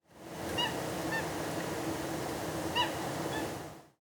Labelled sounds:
Eurasian Coot (Fulica atra)
- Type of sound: nocturnal flight call
- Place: Cordes-sur-Ciel, Tarn, Occitanie, France
- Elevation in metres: 280
- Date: 2022-02-24 20:00
- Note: High-pass filtered. hd-p2 + 30cm eo parabola + clippy em272